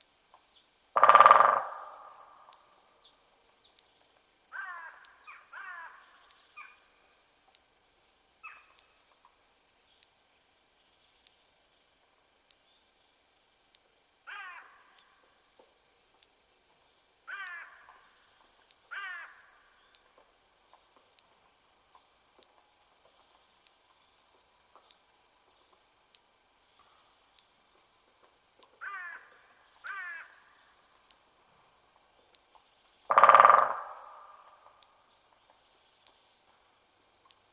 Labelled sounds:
Great Spotted Woodpecker (Dendrocopos major)